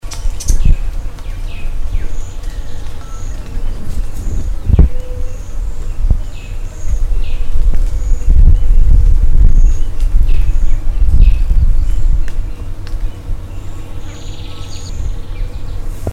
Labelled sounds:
Red-billed Emerald (Chlorostilbon gibsoni)
- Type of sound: call
- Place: Colombia Albania (Guajira), Colombia
- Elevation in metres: 400
- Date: 2005-07-12 08:00